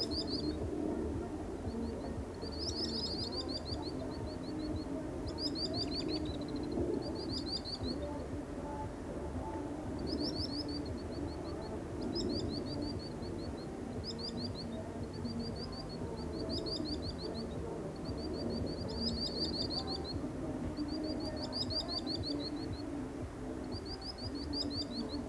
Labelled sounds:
Common Sandpiper (Actitis hypoleucos)
- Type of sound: call